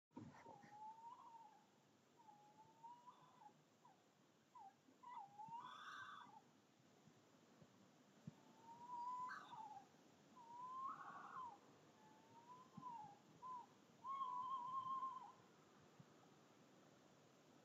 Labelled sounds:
Tawny Owl (Strix aluco)
- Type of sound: song
- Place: Aalst, Oost-Vlaanderen, Vlaanderen, Belgium
- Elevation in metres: 10
- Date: 2016-07-31 22:50
- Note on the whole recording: Plusieurs courts enregistrements accolés et convertis en format MP3. Peupliers et saules. Près d'habitations campagnardes et site industriel. 3 voire 4 individus produisant un chant adulte, seul 2 audibles sur le fichier. L'oiseau perché au sommet d'un saule était bien visible (silhouette). L'animal répond à un autre chant de mâle et semble excité. Friches industrielles assez bien éclairées par endroit, toute l'année